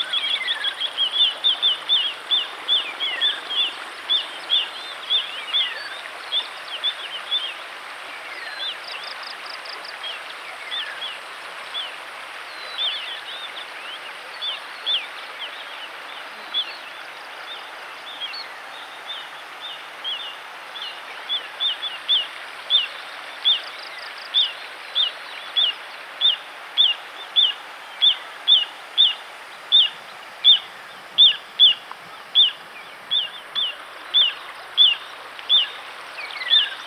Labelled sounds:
Little Ringed Plover (Charadrius dubius)